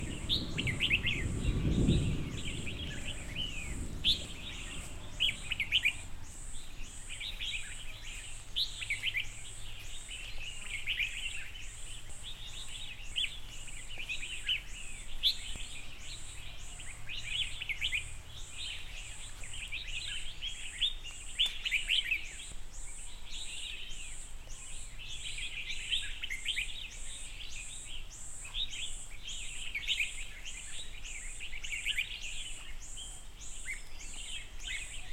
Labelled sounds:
Red-whiskered Bulbul (Pycnonotus jocosus)
- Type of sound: song
- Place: Doi Ang Khang, North Western Thailand, Thailand
- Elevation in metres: 1400
- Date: 2023-11-06 12:00